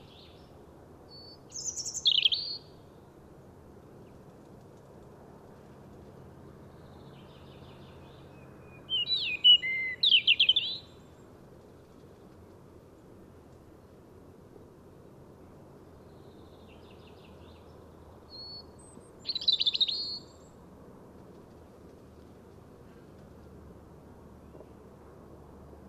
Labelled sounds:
European Robin (Erithacus rubecula)
- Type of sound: song